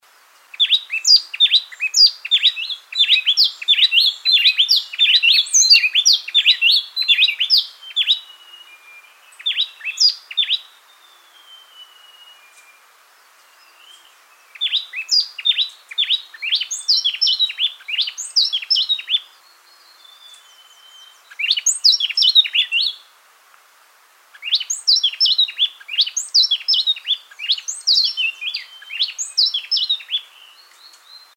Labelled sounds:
Grey-breasted Wood Wren (Henicorhina leucophrys)
- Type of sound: song
- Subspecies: leucophrys
- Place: Tandayapa Valley, Pichincha, Ecuador
- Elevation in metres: 1800
- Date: 2003-02-09
- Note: Duet from pair, response to playback